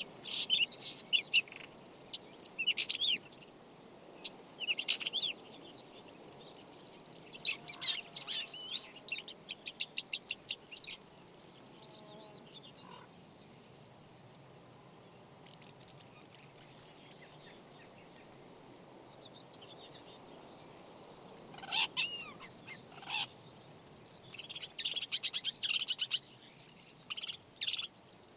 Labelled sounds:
Red-backed Shrike (Lanius collurio)